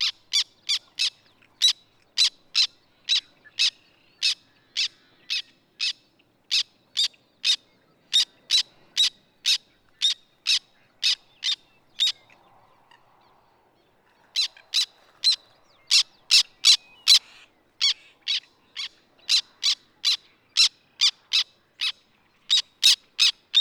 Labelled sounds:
Black Tern (Chlidonias niger)
- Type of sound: call